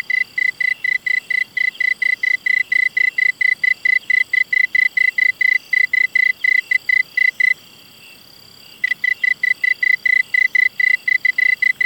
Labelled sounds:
Oecanthus filiger
- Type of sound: calling song